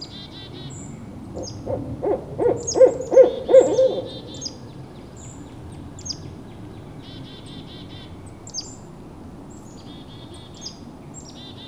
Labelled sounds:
Barred Owl (Strix varia)